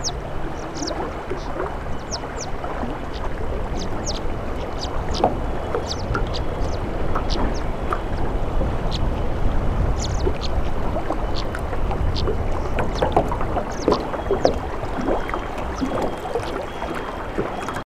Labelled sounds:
Black-collared Swallow (Pygochelidon melanoleuca)